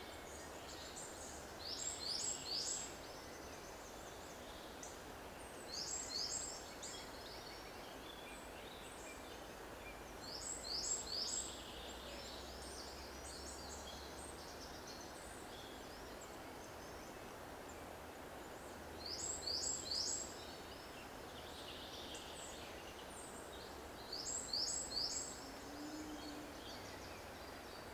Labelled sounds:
Coal Tit (Periparus ater)
- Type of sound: song